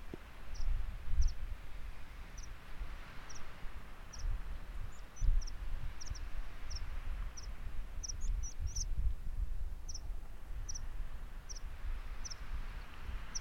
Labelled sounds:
Meadow Pipit (Anthus pratensis)
- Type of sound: alarm call